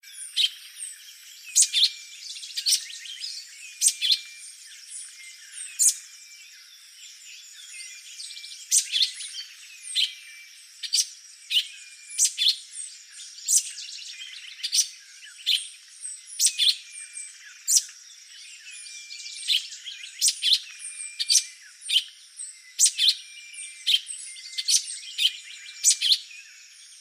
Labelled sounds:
Lemon-rumped Tanager (Ramphocelus icteronotus)
- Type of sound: song
- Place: Reserva Mangaloma, Pichincha, Ecuador
- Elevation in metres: 850
- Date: 2015-03-31 06:30